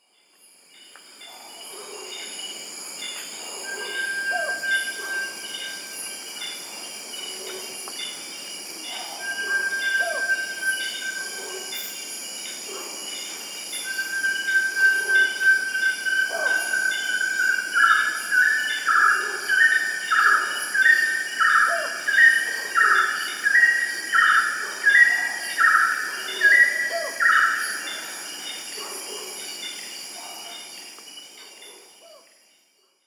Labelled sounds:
Green-legged Partridge (Tropicoperdix chloropus)
- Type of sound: song
- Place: near Haew Suwat Waterfall, Khao Yai National Park, Thailand
- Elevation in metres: 650
- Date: 2016-04-26 21:30
- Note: Song at night. Also various frog species calling in background